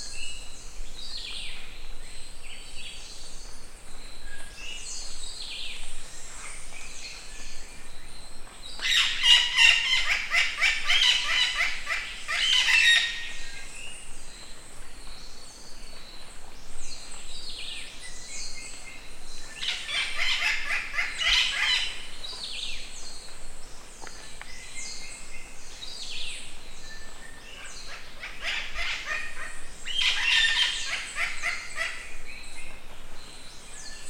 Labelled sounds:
Puerto Rican Amazon (Amazona vittata)
- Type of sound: call